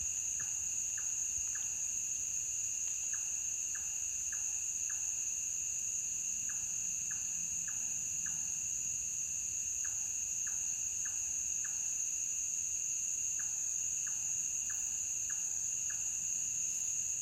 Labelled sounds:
Large-tailed Nightjar (Caprimulgus macrurus)
- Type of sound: song
- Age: adult
- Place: Fogg Dam Conservation Reserve (near Middle Point), Litchfield Municipality, Northern Territory, Australia
- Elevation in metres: 10
- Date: 2023-07-04 20:00
- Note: A bird calling at night from forest next to the wetlands